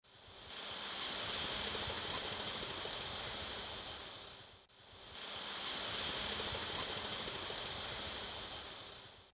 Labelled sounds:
Hooded Mountain Tanager (Buthraupis montana)
- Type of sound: flight call
- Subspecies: cucullata
- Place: Loja: Cajanuma, Ecuador
- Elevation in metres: 2750